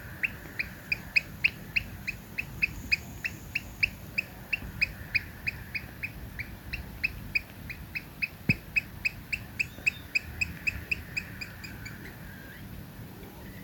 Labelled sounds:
Eurasian Oystercatcher (Haematopus ostralegus)
- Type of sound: duet